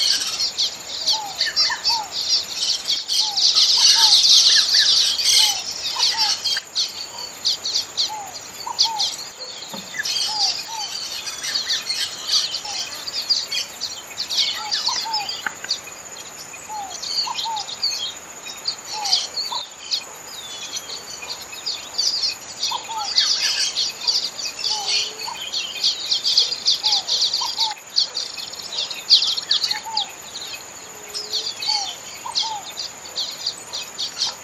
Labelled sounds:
Common Waxbill (Estrilda astrild)
- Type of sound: song